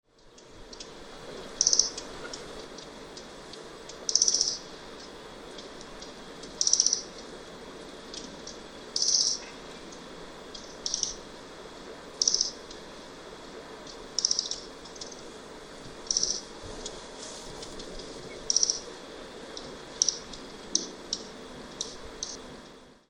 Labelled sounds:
Red-breasted Flycatcher (Ficedula parva)
- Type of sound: call
- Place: Svenska Högarna, Ringmärkningsdungen, Sweden
- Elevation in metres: 10
- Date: 2017-05-20 08:00
- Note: One of maybe ten birds. No red on chin